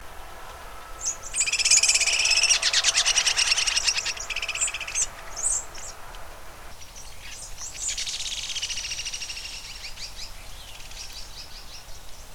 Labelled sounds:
White-throated Towhee (Melozone albicollis)
- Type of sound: call
- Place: Monte Alban, Oaxaca, Mexico
- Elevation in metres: 1500
- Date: 2001-03-13 06:30
- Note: ID certainty 100%. (Archiv. tape 122 side A track 6 seq. A)